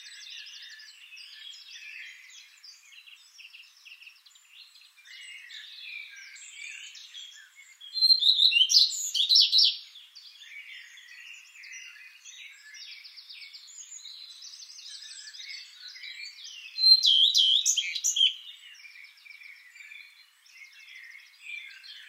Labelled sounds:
Common Redstart (Phoenicurus phoenicurus)
- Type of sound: song